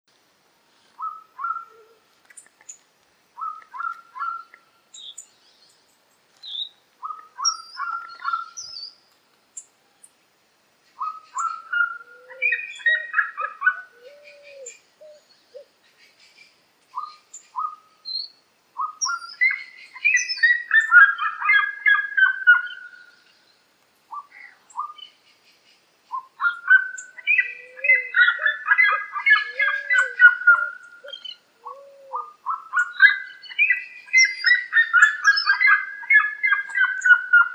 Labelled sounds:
Red-legged Seriema (Cariama cristata)
- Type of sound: song
- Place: Santa Rita do Novo Destino, Goiás, Chácara Jayrson, Brazil
- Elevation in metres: 500
- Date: 2017-12-29 06:00